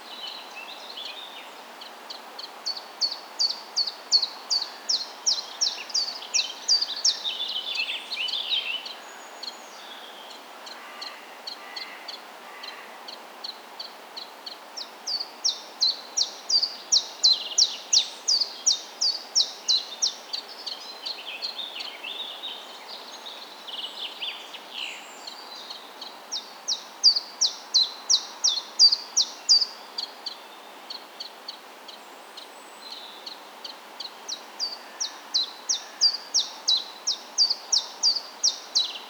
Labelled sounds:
Common Chiffchaff (Phylloscopus collybita)
- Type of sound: song